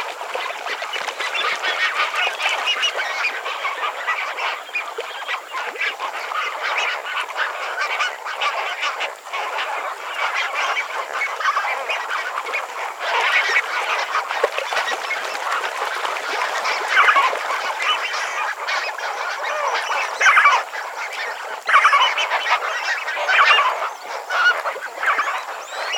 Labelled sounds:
Lesser Flamingo (Phoeniconaias minor)
- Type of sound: call